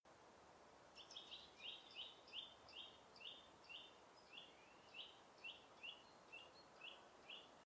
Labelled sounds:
Eurasian Nuthatch (Sitta europaea)
- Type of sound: call
- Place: Saint-André-les-Vergers, Aube, Grand Est, France
- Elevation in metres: 110
- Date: 2020-01-25 11:00